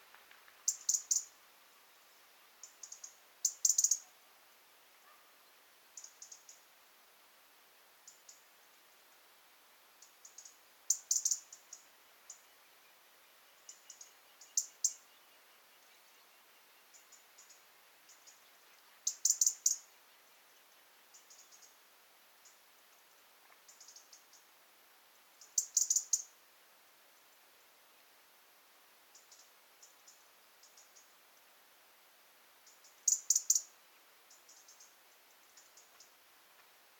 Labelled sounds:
European Robin (Erithacus rubecula)
- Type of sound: call